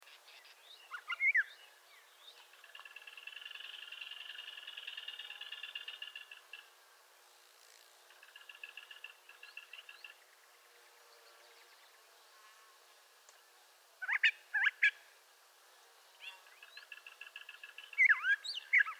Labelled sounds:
Curve-billed Thrasher (Toxostoma curvirostre)
- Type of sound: song
- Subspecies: celsum
- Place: Portal, Arizona, United States
- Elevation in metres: 1400
- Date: 2020-05-24 08:27
- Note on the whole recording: giving short, liquid phrases from an exposed perch 10 m up on a utility wire